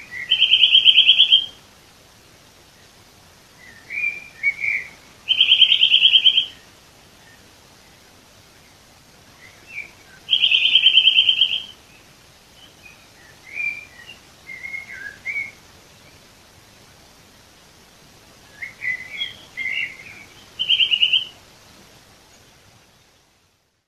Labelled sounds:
Eurasian Nuthatch (Sitta europaea)
- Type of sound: song